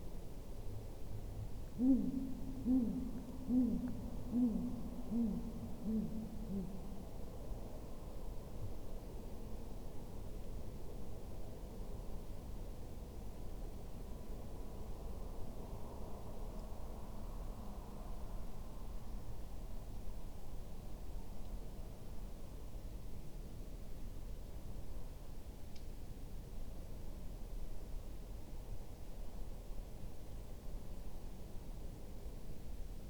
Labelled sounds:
Great Grey Owl (Strix nebulosa)
- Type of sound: song
- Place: Uppland, Sweden
- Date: 2024-03-13 03:09
- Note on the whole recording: SNR 36dB(ISO/ITU). Obs på Artportalen